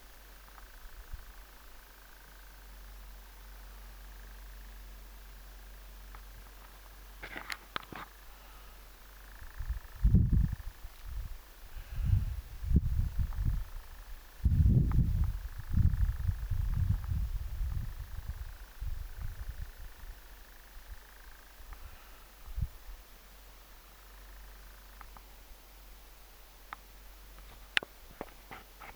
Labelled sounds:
Rufous-cheeked Nightjar (Caprimulgus rufigena)
- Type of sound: call